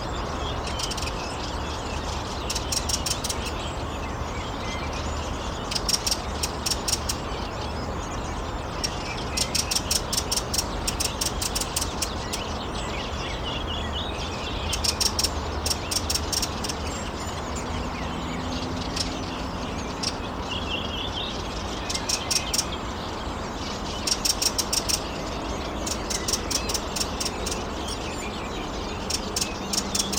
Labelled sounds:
Redwing (Turdus iliacus)
- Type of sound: alarm call